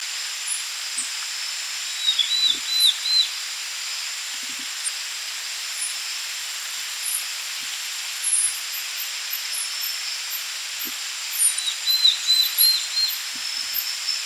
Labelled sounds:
Glossy-backed Becard (Pachyramphus surinamus)
- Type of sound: call
- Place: 'piste Armontabo', piste de Saut Maripa, Saint-Georges, French Guiana
- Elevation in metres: 90
- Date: 2019-01-26 11:00